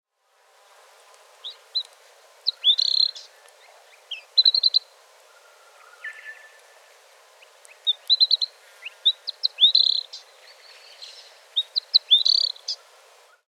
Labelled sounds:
Striated Fieldwren (Calamanthus fuliginosus)
- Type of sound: song
- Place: Lune River, Huon Valley Council, Tasmania, Australia
- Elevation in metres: 50
- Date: 2020-11-18 17:30